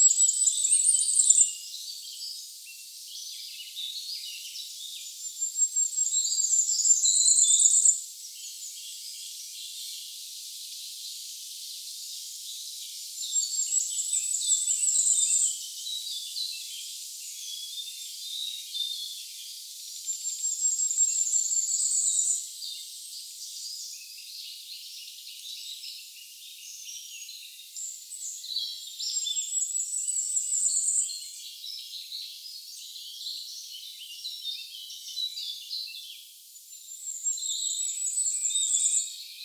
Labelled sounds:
Common Firecrest (Regulus ignicapilla)
- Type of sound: song